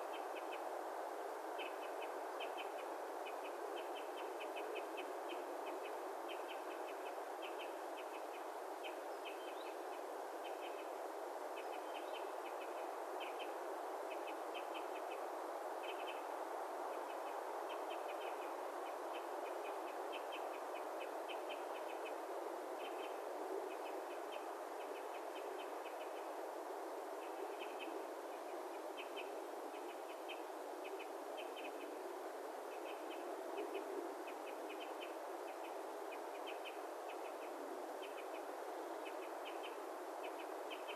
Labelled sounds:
Red Crossbill (Loxia curvirostra)
- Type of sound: call